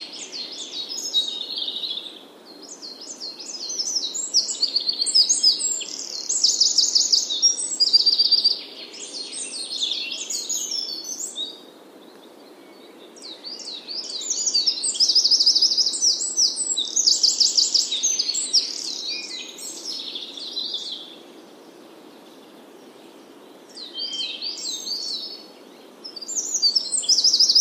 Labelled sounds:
Eurasian Wren (Troglodytes troglodytes)
- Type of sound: song
- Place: Siebentischwald, Augsburg, Bavarian Swabia, Bavaria, Germany
- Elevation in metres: 500
- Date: 2014-05-21 08:00